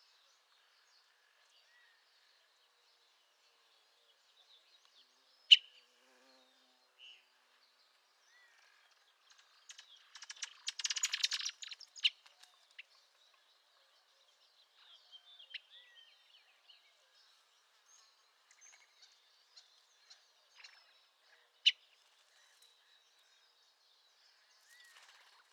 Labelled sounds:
Curve-billed Thrasher (Toxostoma curvirostre)
- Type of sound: begging call